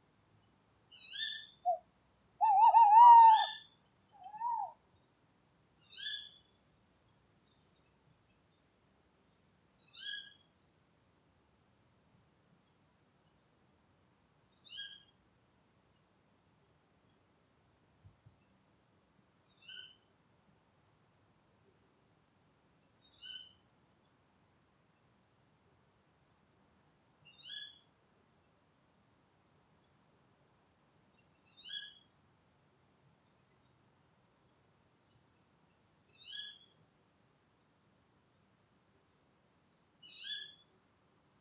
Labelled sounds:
Tawny Owl (Strix aluco)